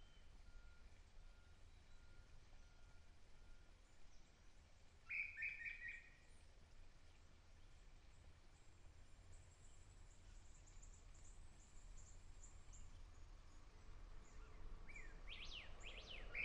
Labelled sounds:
Brown Tinamou (Crypturellus obsoletus)
- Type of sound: song